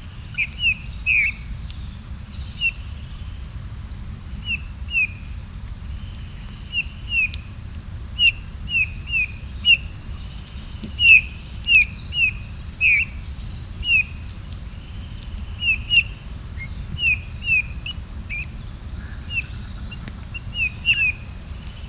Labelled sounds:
Eurasian Bullfinch (Pyrrhula pyrrhula)